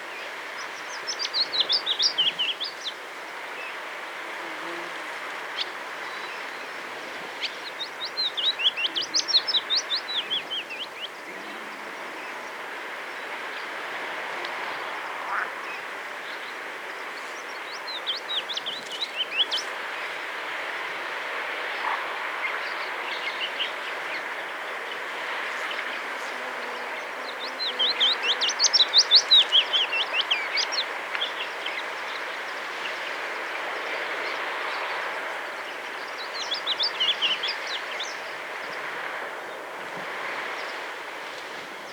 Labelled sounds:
Willow Warbler (Phylloscopus trochilus)
- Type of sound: song
- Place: Rogliano, Haute-Corse, Corse, France
- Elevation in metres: 0
- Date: 2019-04-06 07:00